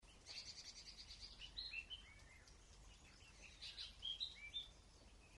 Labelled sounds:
Ashy Bulbul (Hemixos flavala)
- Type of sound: call
- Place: Sattal Ashram, Nainital, Uttarakhand, India
- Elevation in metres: 1400
- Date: 2015-10-29 08:30